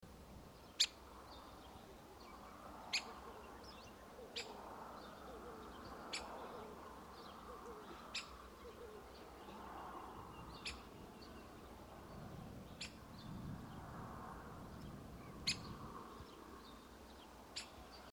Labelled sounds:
White-winged Woodpecker (Dendrocopos leucopterus)
- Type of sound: call
- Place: Muslim Cemetery, Zheltorangghy (Zhelturanga), Ile Delta, Kazakhstan
- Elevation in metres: 350
- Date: 2007-05-11 11:00